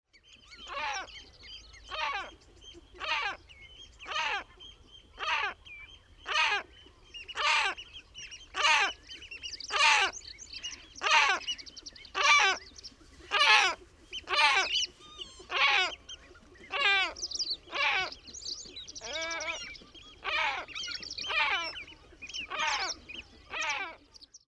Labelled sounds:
Great Black-backed Gull (Larus marinus)
- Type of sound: call
- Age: adult
- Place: Hallands Väderö, Sweden
- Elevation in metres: 20
- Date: 2020-06-18 07:30
- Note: Adult in flight calling wary as an an adult Peregrine Falcon chases a Common Redshank nearby